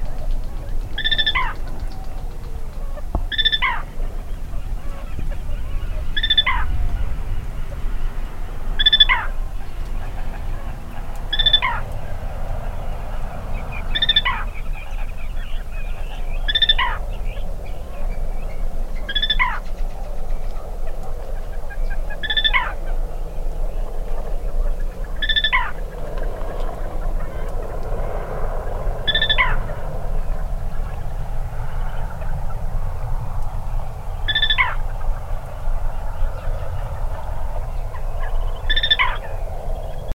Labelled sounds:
Black Rail (Laterallus jamaicensis)
- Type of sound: song